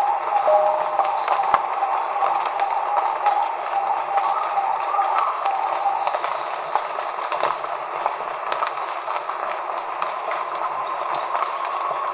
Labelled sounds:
Spot-winged Wood Quail (Odontophorus capueira)
- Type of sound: song